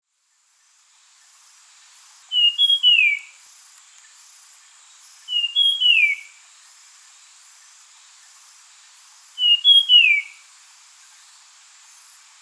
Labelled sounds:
Puff-throated Babbler (Pellorneum ruficeps)
- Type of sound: subsong
- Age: adult
- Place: Timah Tasoh Dam, Perlis, Malaysia
- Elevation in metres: 30
- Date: 2024-02-12 08:00